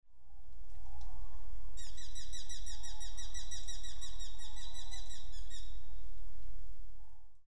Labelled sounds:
Eurasian Hobby (Falco subbuteo)
- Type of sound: call
- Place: Akcja Siemianowka Bird Ringing Station (near Siemianowka), Podlaskie Voivodeship, Poland
- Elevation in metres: 150
- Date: 2021-09-10 05:00